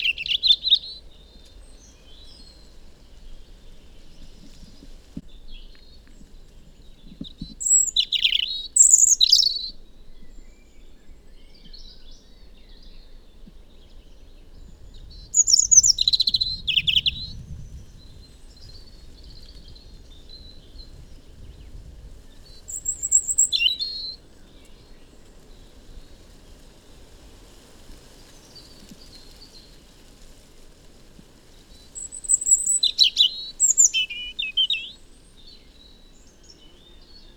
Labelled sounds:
European Robin (Erithacus rubecula)
- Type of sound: song